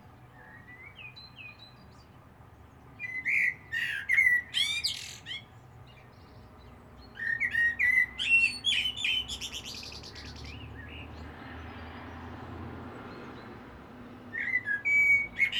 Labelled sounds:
Common Blackbird (Turdus merula)
- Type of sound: song